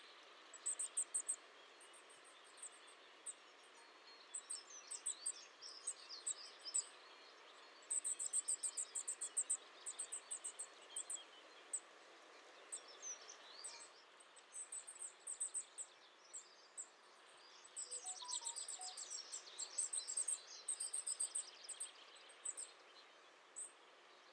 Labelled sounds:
Goldcrest (Regulus regulus)